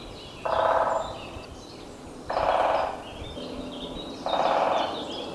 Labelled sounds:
Great Spotted Woodpecker (Dendrocopos major)
- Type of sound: drumming
- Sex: male
- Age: adult
- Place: Ménil, Mayenne, Pays de la Loire, France
- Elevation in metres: 40
- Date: 2021-03-30 15:30